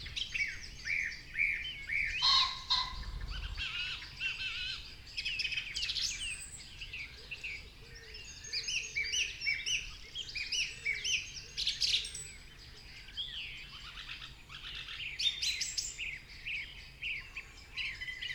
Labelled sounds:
Song Thrush (Turdus philomelos)
- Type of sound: song